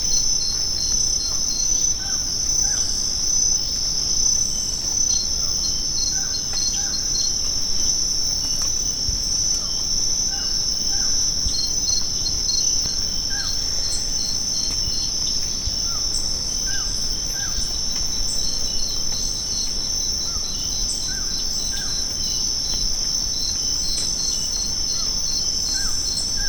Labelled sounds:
Lined Forest Falcon (Micrastur gilvicollis)
- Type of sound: song
- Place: Reserva Natural La Isla Escondida, Orito, Putumayo, Colombia
- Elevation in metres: 850
- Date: 2020-01-25 06:00